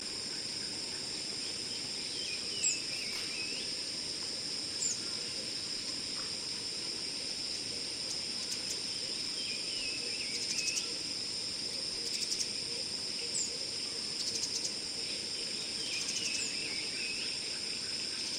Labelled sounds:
Bates's Sunbird (Cinnyris batesi)
- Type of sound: call
- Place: Parc National du Banco, Ivory Coast
- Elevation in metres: 30
- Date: 2018-01-29 08:30
- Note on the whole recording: Calls from a small family group foraging on the edge of a clearing. Observation made with Essé Savorgnan Assa, from the Abidjan University (Laboratoire de Zoologie et Biologie animale). Mic 2-3 meters away